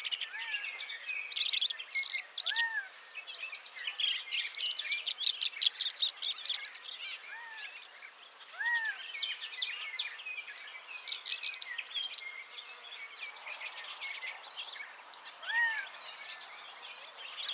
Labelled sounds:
Lark Sparrow (Chondestes grammacus)
- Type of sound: song